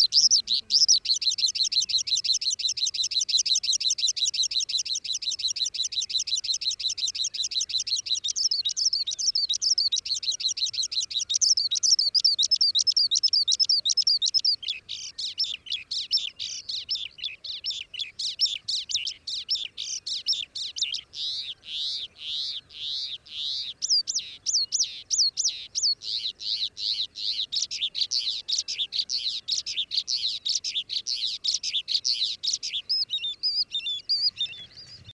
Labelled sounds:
Oriental Skylark (Alauda gulgula)
- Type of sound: song